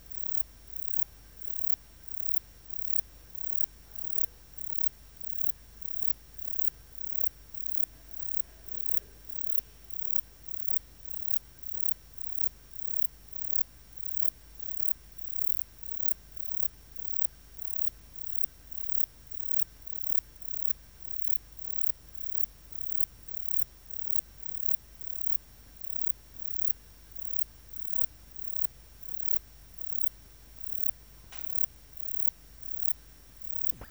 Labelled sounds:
Metrioptera caprai
- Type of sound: calling song